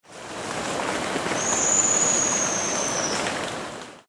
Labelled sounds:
Foothill Stipplethroat (Epinecrophylla spodionota)
- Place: V/Campucana Mocoa, Putumayo, Colombia
- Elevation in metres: 1100
- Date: 2021-03-30 11:00